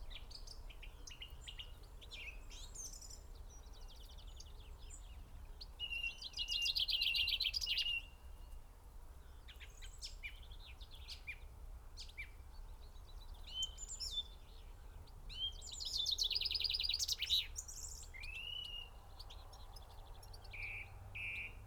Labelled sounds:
Common Chaffinch (Fringilla coelebs)
- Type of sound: song